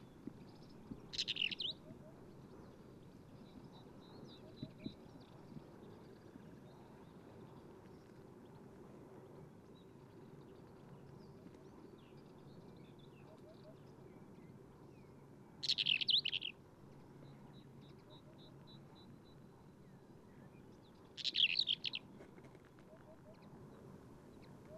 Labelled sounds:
Western Black-eared Wheatear (Oenanthe hispanica)
- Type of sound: song